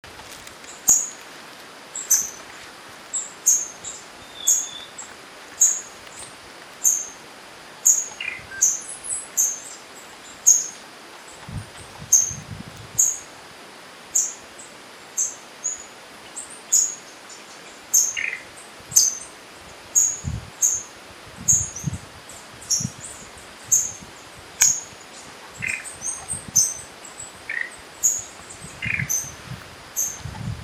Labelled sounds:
White-browed Foliage-gleaner (Anabacerthia amaurotis)
- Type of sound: song
- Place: PE Intervales, Ribeirao Grande, São Paulo, Brazil
- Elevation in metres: 950
- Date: 2018-09-12 10:44